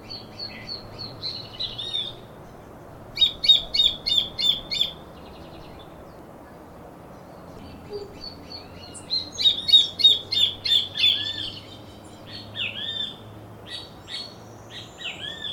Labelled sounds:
Orange-eyed Thornbird (Phacellodomus erythrophthalmus)
- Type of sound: song